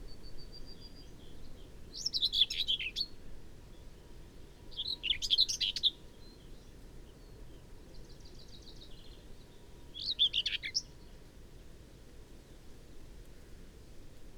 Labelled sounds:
Common Whitethroat (Curruca communis)
- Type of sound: song